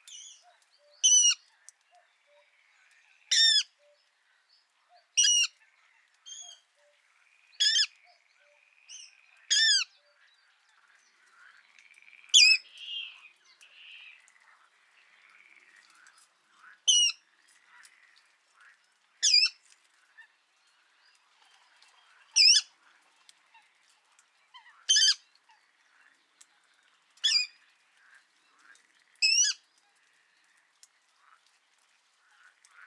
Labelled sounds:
Water Rail (Rallus aquaticus)
- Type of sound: alarm call